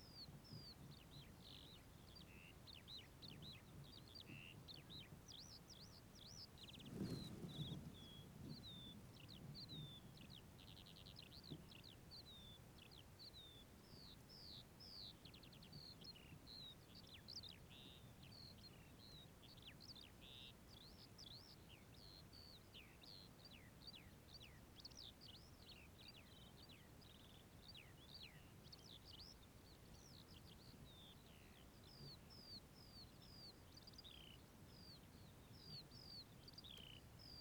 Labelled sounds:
Eurasian Skylark (Alauda arvensis)
- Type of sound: song